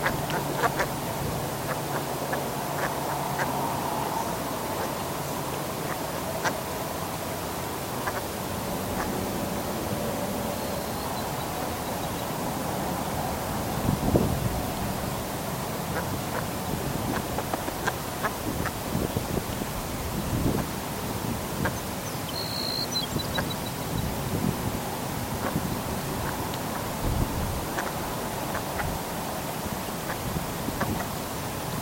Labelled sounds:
Brant Goose (Branta bernicla)